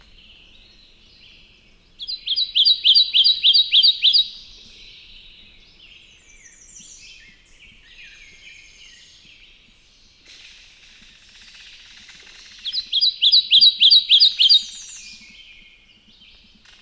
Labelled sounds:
Kentucky Warbler (Geothlypis formosa)
- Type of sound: song
- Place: Wyalusing State Park, Wisconsin, United States
- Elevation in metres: 204
- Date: 2010-06-07 06:00